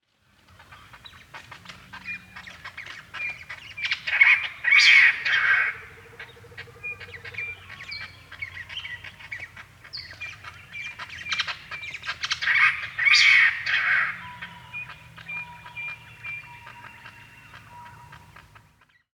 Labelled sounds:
White-browed Babbler (Pomatostomus superciliosus)
- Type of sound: call
- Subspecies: gilgandra
- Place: The Pilliga, New South Wales, Australia
- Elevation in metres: 320
- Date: 2020-06-28 07:30